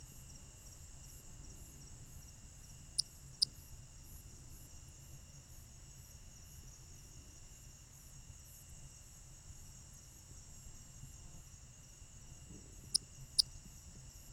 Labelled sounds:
White-winged Nightjar (Eleothreptus candicans)
- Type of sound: song, wing-drum
- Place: Exaltacion (near Palmira), Yacuma, Departamento del Beni, Bolivia
- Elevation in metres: 140
- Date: 2023-08-29 20:00